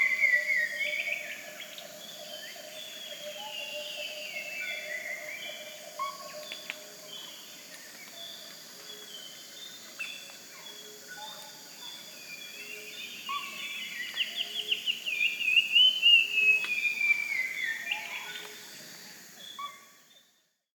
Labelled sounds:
Rufous-crowned Babbler (Malacopteron magnum)
- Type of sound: song